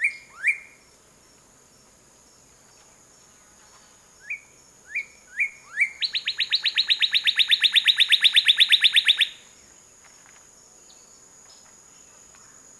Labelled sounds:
Northern Cardinal (Cardinalis cardinalis)
- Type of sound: song